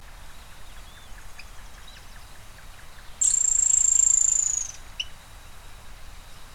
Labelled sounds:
White-barred Piculet (Picumnus cirratus)
- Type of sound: song
- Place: Arraial do Cabo, Rio de Janeiro, Brazil
- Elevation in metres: 0
- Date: 2004-07-27 08:00
- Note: ID certainty 100%. (Archiv. tape 324 side B track 33 seq. A)